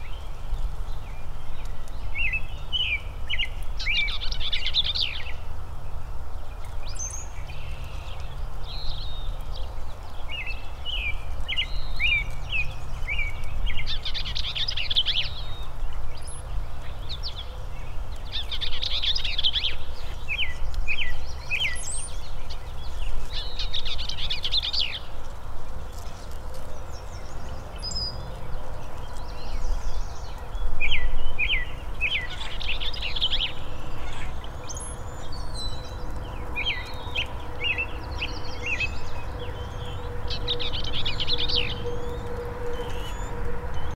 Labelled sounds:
Bell's Vireo (Vireo bellii)
- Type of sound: song